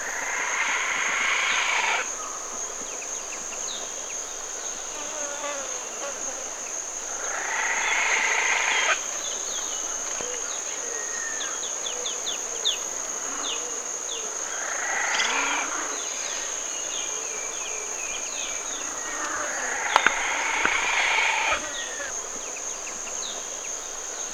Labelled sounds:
Woodford's Rail (Hypotaenidia woodfordi)
- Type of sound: call